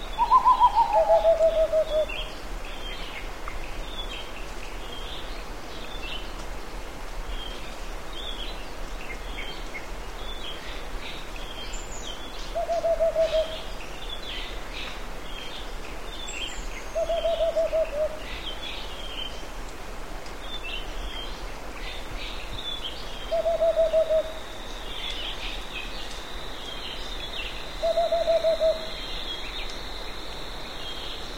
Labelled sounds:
White-throated Screech Owl (Megascops albogularis)